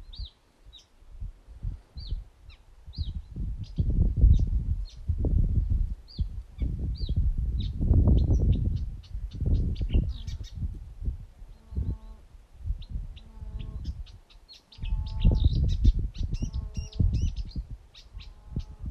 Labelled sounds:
Marsh Warbler (Acrocephalus palustris)
- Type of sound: song